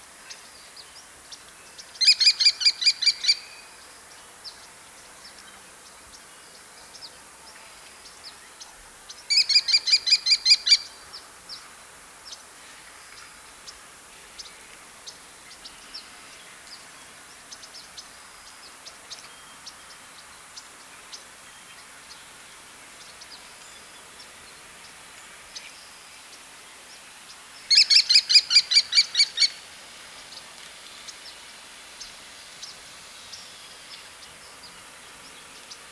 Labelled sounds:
American Kestrel (Falco sparverius)
- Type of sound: call